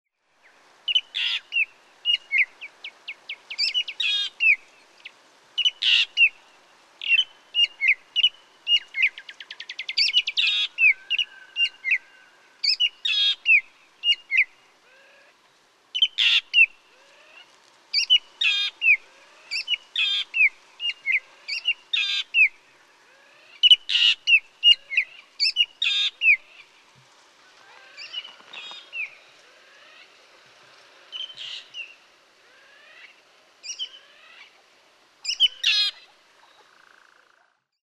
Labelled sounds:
Fork-tailed Drongo (Dicrurus adsimilis)
- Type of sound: dawn song
- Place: Bushberg Guestfarm, Namibia
- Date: 2016-11-13 5:00